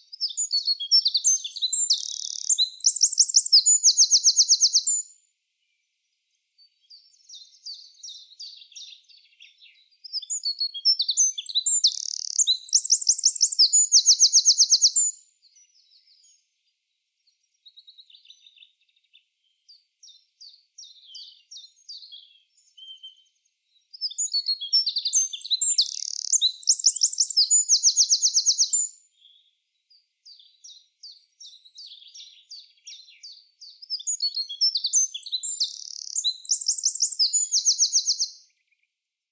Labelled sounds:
Eurasian Wren (Troglodytes troglodytes)
- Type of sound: song